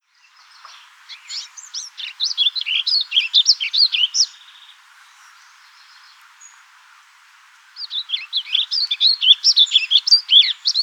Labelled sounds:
Warbling Vireo (Vireo gilvus)
- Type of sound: song
- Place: Atascadero, California, Cerro Alto Campground, United States
- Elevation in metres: 320
- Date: 2013-04-06 8:25